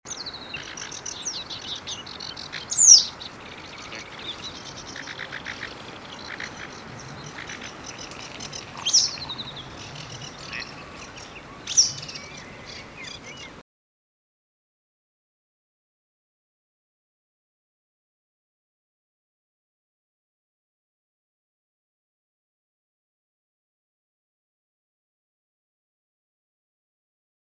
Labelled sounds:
Western Yellow Wagtail (Motacilla flava)
- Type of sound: alarm call, call
- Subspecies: flava
- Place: Diùranais, Cataibh, Na Gàidhealtachd, Scotland, United Kingdom
- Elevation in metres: 30
- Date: 2021-05-16 19:28